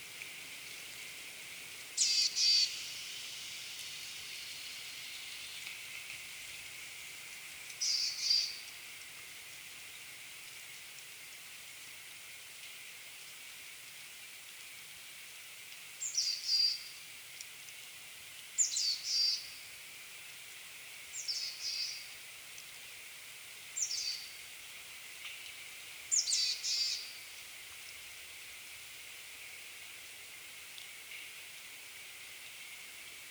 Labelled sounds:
Boreal Chickadee (Poecile hudsonicus)
- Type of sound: call